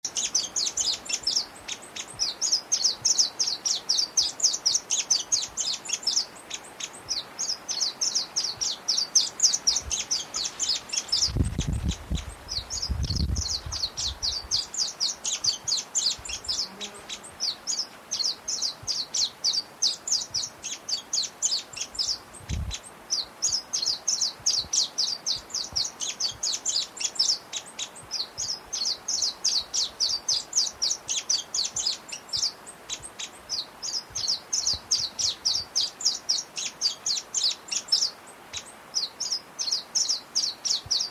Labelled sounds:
Chestnut-bellied Flowerpiercer (Diglossa gloriosissima)
- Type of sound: song
- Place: RNA El Colibrí del Sol, Páramo de Frontino, Antioquia, Colombia
- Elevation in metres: 3100
- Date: 2007-06-26
- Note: response to playback of its own call. near edge of tree line